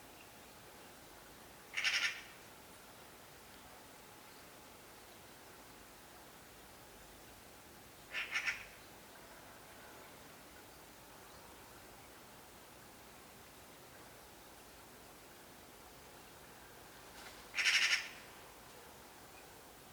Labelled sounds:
Eurasian Magpie (Pica pica)
- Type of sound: call
- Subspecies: pica
- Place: Purmerend, Purmerend, Noord-Holland, Netherlands
- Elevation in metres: 0
- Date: 2020-09-21 05:06